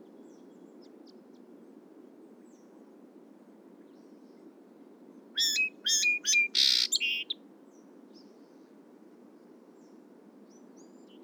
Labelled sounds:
Song Sparrow (Melospiza melodia)
- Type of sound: song